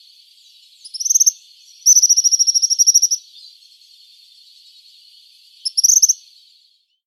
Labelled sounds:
Tropical Kingbird (Tyrannus melancholicus)
- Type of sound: call
- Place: Zumba, Chinchipe, Zamora-Chinchipe, Ecuador
- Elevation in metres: 1200
- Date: 2015-01-10 07:00